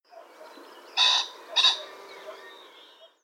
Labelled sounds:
Common Pheasant (Phasianus colchicus)
- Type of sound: call
- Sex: male
- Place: Scherpenheuvel-Zichem, Vlaams-Brabant, Vlaanderen, Belgium
- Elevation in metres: 10
- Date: 2021-04-20 20:45